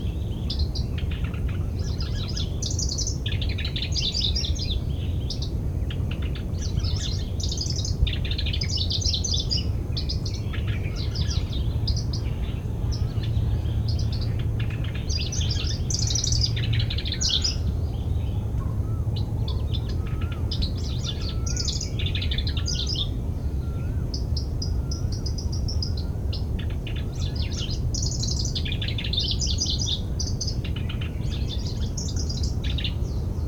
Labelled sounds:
Styan's Grasshopper Warbler (Helopsaltes pleskei)
- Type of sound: song